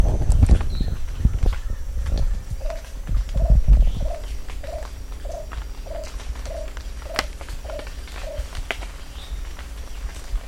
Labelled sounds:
Scarlet-crowned Barbet (Capito aurovirens)
- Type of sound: song
- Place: Playa Güio - San José del Guaviare, Colombia
- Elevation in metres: 180
- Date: 2013-07-02 09:30